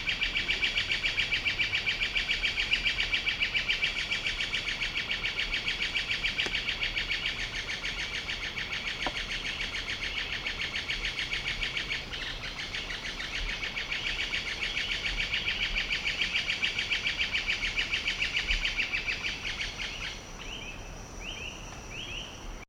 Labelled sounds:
Tawny-winged Woodcreeper (Dendrocincla anabatina)
- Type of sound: song